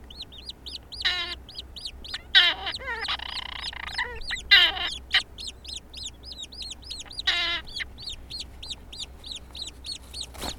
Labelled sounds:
European Storm Petrel (Hydrobates pelagicus)